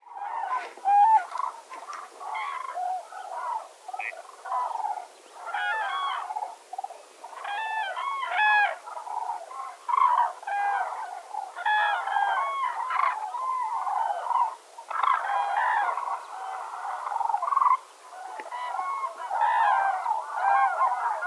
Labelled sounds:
Common Crane (Grus grus)
- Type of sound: call, flight call
- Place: Azud de Riolobos (near Pedrezuela de San Bricio), Salamanca, Castilla y León, Spain
- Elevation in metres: 850
- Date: 2023-02-07 18:00